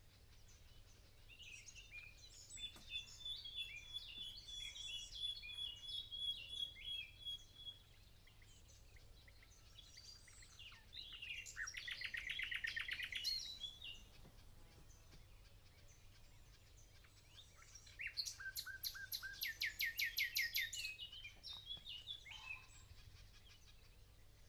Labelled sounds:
Common Nightingale (Luscinia megarhynchos)
- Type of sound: song